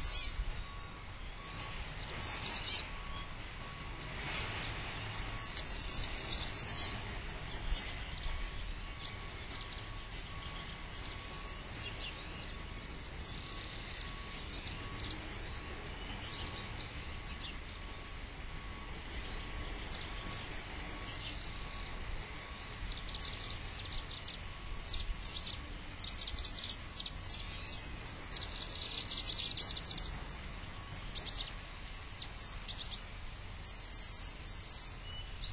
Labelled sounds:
Chestnut-backed Chickadee (Poecile rufescens)
- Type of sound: call